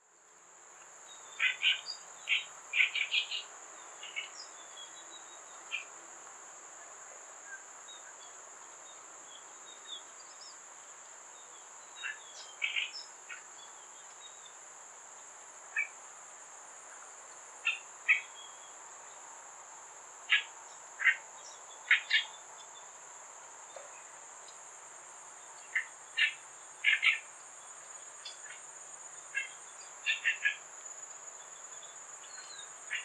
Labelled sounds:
Oriental Reed Warbler (Acrocephalus orientalis)
- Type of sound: subsong
- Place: Don Nokhoum, Vientiane Prefecture, Laos
- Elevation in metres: 170
- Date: 2022-11-17 17:30